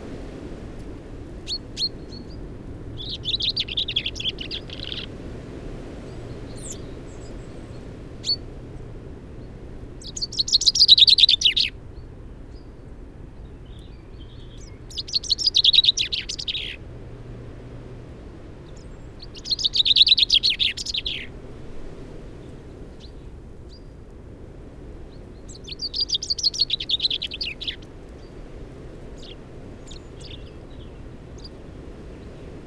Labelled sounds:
Common Chaffinch (Fringilla coelebs)